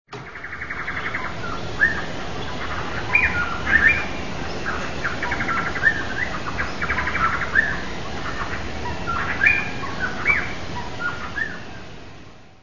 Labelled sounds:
Rufous-backed Wren (Campylorhynchus capistratus)
- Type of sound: song
- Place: La Cañada, Monte Tabor, Managua, Nicaragua
- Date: 2003-06-10